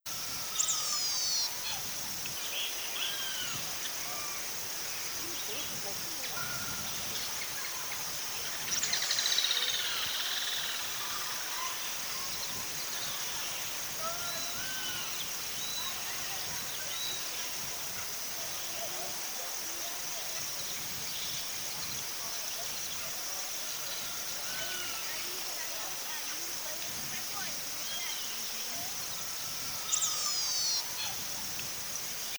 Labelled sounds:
Yellowish Pipit (Anthus lutescens)
- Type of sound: flight call
- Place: Serra Castelhana, Saquarema, Rio de Janeiro, Brazil
- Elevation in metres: 70
- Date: 2010-11-02 10:44